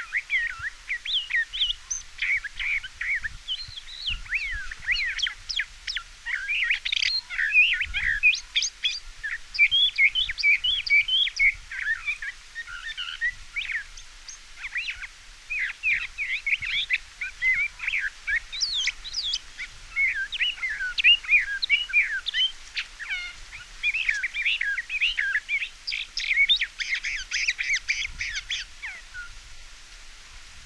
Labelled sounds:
Bendire's Thrasher (Toxostoma bendirei)
- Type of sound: song